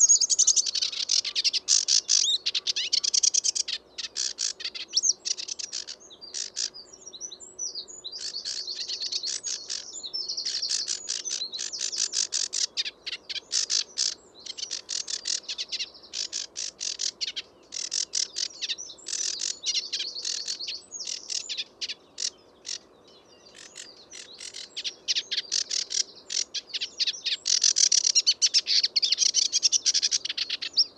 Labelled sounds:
Sedge Warbler (Acrocephalus schoenobaenus)
- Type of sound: song